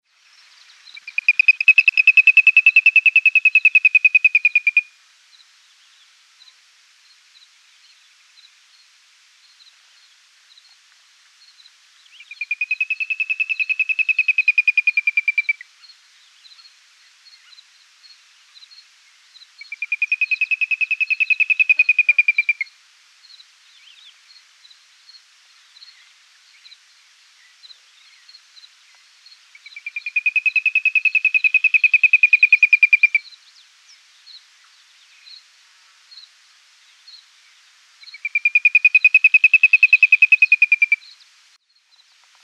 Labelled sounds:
Olive-crowned Crescentchest (Melanopareia maximiliani)
- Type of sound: song
- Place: San Jose de Las Salinas, Cordoba, Argentina